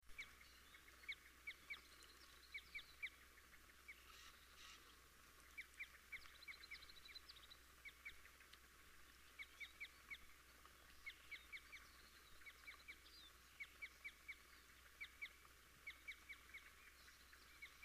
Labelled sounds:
Red Crossbill (Loxia curvirostra)
- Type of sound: call
- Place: Tivedens National Park, Västergötland, Sweden
- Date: 2007-03-25
- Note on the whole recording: Calls from feeding birds